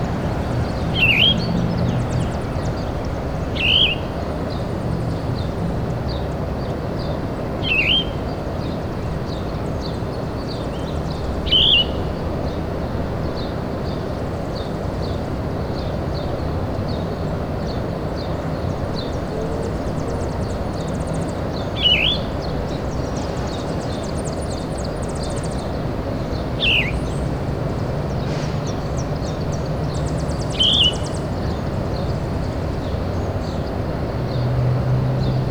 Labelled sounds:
Yellow-throated Vireo (Vireo flavifrons)
- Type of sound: song
- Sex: male
- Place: Westchester Township (near Chesterton), Porter County, Indiana, United States
- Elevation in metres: 180
- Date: 2022-05-13 13:30
- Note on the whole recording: A bright yellow male sings on its territory in the Indiana Dunes State Park campground. At the same time, his female partner builds their nest nearby. Chattering Chimney Swifts flying sorties above make alien-like music in the sky. At 1:37 p.m., the sun is bright and warm, and I bathe in the sunshine and sounds as I take a break from my Indiana Dunes Birding Festival guiding duties